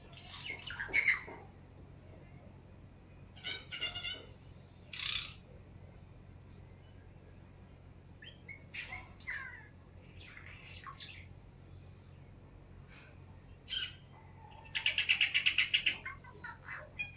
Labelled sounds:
Yellow-rumped Cacique (Cacicus cela)
- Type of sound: song